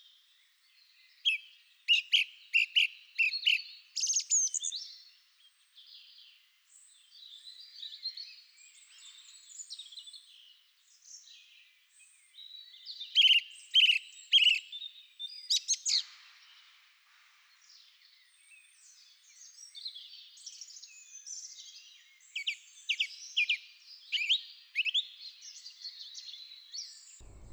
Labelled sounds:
Song Thrush (Turdus philomelos)
- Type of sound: dawn song